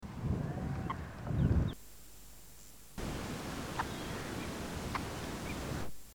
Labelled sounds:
Sykes's Nightjar (Caprimulgus mahrattensis)
- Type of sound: call
- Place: Harike, Punjab, India
- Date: 1997-01-03
- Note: single daytime 'chuck' calls